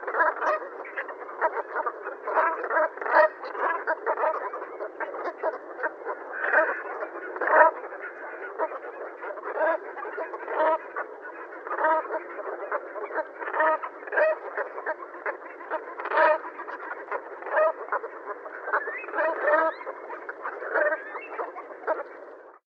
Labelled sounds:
Brant Goose (Branta bernicla)
- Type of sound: call